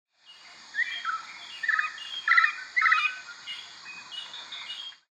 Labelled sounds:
Great Slaty Woodpecker (Mulleripicus pulverulentus)
- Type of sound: call
- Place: Tahan hide. Taman Negara, Pahang, Malaysia
- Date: 2014-05-30 17:00